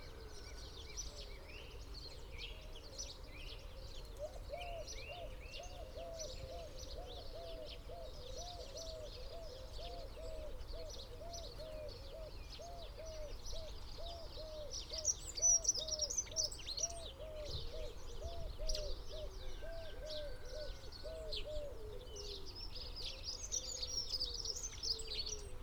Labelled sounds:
Dunnock (Prunella modularis)
- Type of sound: song